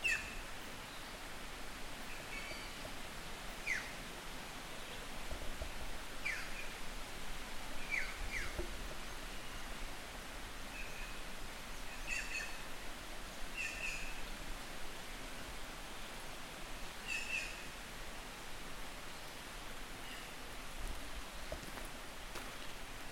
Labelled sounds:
Black-chested Jay (Cyanocorax affinis)
- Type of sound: call